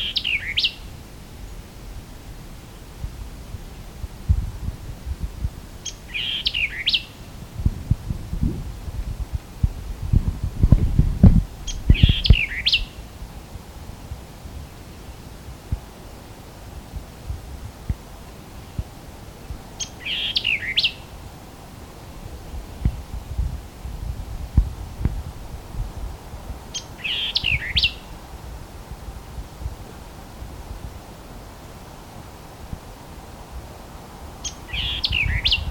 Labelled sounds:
White-eyed Vireo (Vireo griseus)
- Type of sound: song